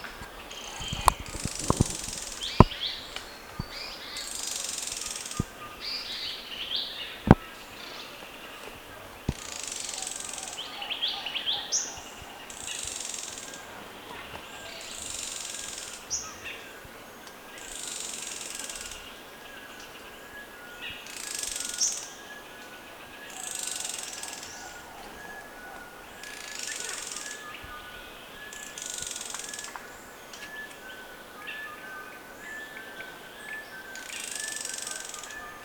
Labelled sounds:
Swynnerton's Robin (Swynnertonia swynnertoni)
- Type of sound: alarm call